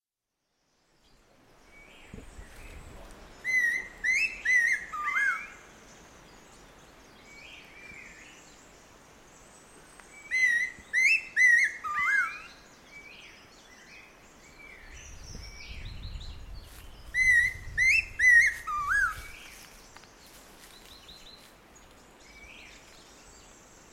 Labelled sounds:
Spotted Laughingthrush (Ianthocincla ocellata)
- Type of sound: song
- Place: Between Eagle Nest pass and Lama camp, India
- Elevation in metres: 2700
- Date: 2015-04-05 11:00
- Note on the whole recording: Pair singing from tree by track below EagleNest pass. Exposed and seen very well. Mixed flock all around